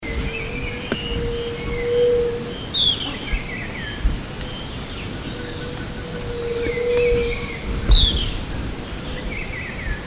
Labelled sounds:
Grey-breasted Flycatcher (Lathrotriccus griseipectus)
- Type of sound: call
- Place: Manabí: Reserva Lalo Loor, stream, Ecuador
- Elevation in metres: 75
- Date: 2023-10-23 06:50